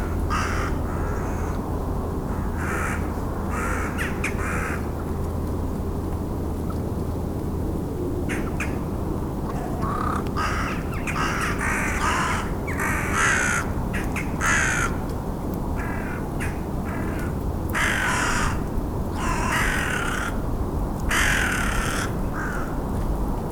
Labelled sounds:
Hooded Crow (Corvus cornix)